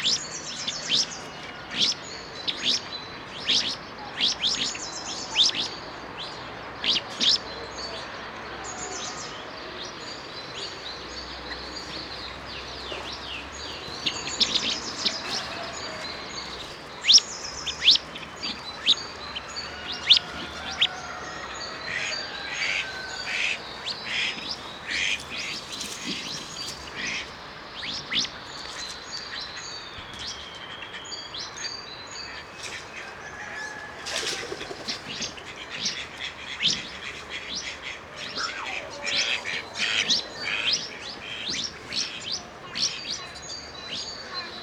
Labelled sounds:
Mandarin Duck (Aix galericulata)